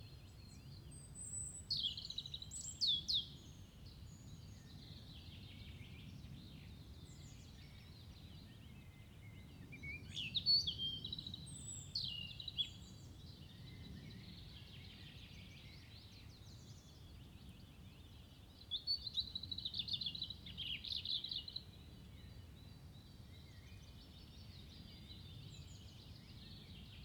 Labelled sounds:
European Robin (Erithacus rubecula)
- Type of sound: song
- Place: Gmina Leoncin (near Wilków Polski), Powiat nowodworski, mazowieckie, Poland
- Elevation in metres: 70
- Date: 2019-07-05 07:11
- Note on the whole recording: Small village with dispersed buildings close to large forest complex. Recorder Zoom H1. No edit